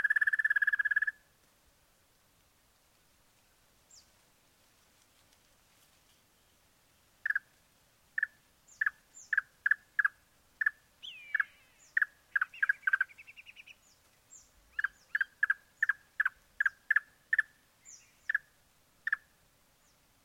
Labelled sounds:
Singing Honeyeater (Gavicalis virescens)
- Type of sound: call